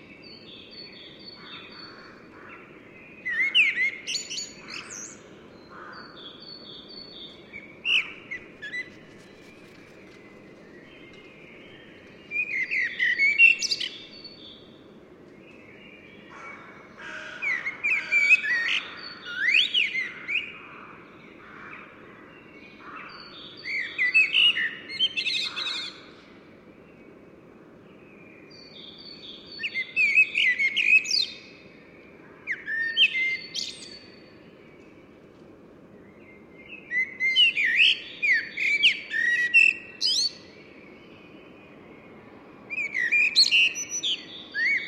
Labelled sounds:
Common Blackbird (Turdus merula)
- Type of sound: song